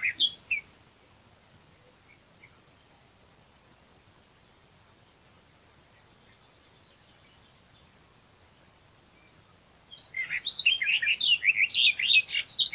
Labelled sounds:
Barred Warbler (Curruca nisoria)
- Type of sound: song